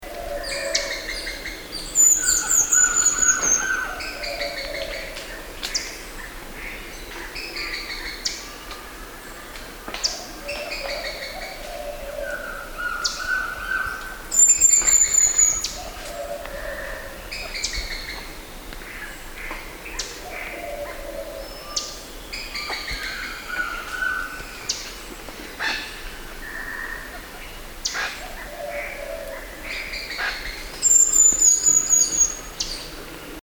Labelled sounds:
White-eyed Stipplethroat (Epinecrophylla leucophthalma)
- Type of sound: song
- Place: Bolpebra, Nicolas Suarez, Pando Department, Bolivia
- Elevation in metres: 280
- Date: 2019-08-15 07:18
- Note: high frequency song in undergrowth in high primary forest where large trees except castanias are extracted. It might be Madeira Stipple-throated Antwren but I can not hear that anymore